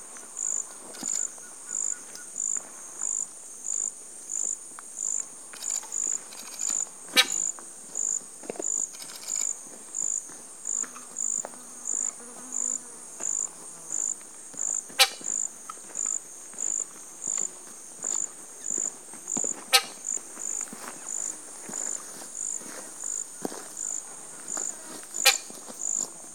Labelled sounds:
Azure-naped Jay (Cyanocorax heilprini)
- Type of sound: call